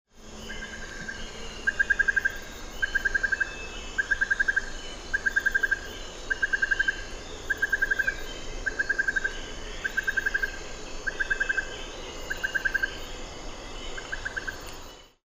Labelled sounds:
Speckled Tinkerbird (Pogoniulus scolopaceus)
- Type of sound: song
- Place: Mabira forest, Uganda
- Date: 2022-06-13 07:00